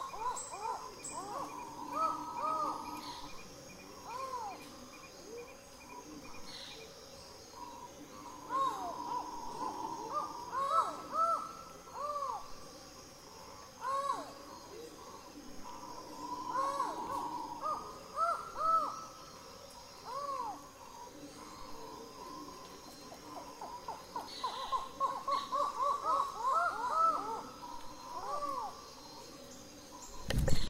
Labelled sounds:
Collared Forest Falcon (Micrastur semitorquatus)